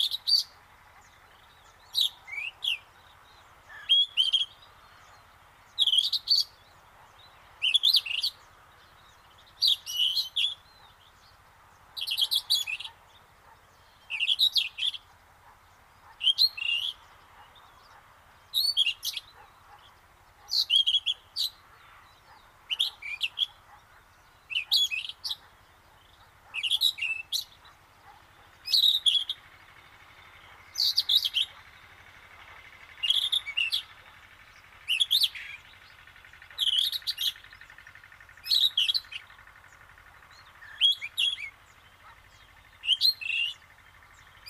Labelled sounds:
Rufous-tailed Scrub Robin (Cercotrichas galactotes)
- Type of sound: song